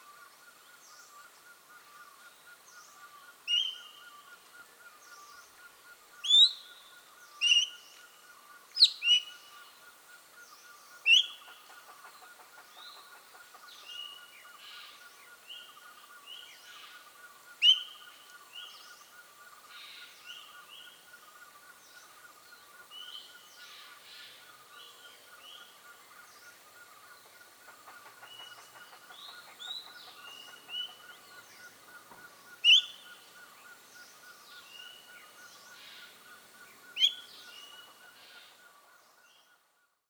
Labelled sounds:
Hair-crested Drongo (Dicrurus hottentottus)
- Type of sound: song